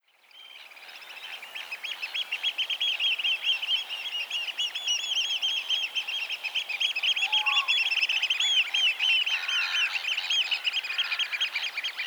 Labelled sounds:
Eurasian Oystercatcher (Haematopus ostralegus)
- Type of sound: alarm call, flight call
- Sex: female, male
- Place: Esiküla, Hiiu County, Estonia
- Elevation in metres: 0
- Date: 2022-05-15 09:00